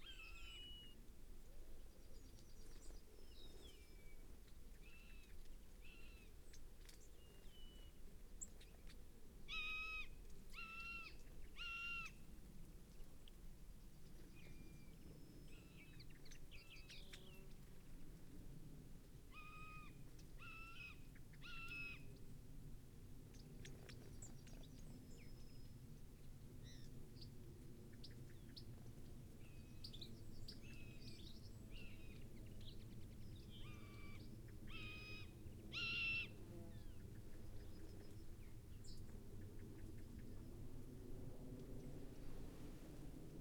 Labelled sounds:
Common Buzzard (Buteo buteo)
- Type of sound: call